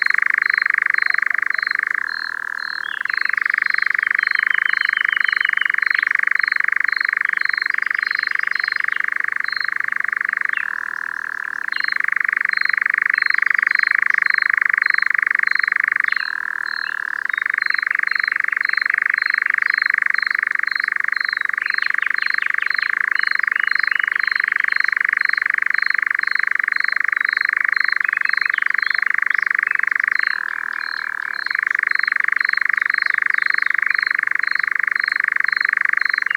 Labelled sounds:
European Nightjar (Caprimulgus europaeus)
- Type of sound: song